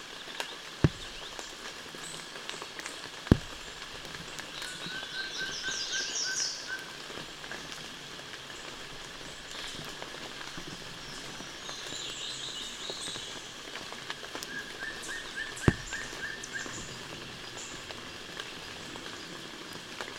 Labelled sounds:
Wing-barred Piprites (Piprites chloris)
- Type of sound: song